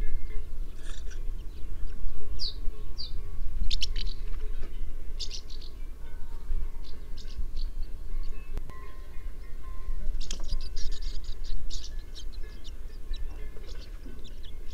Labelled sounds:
Common House Martin (Delichon urbicum)
- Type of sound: flight call